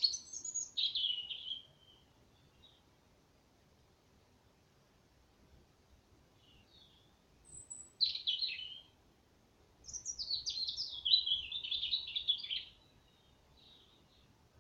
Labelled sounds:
European Robin (Erithacus rubecula)
- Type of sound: song